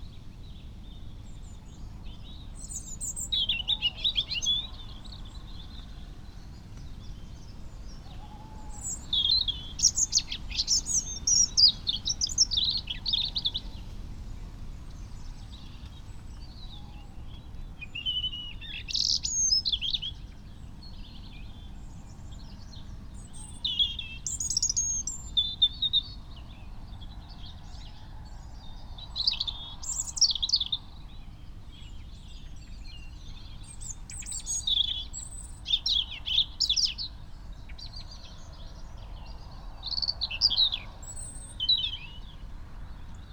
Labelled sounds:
European Robin (Erithacus rubecula)
- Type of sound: song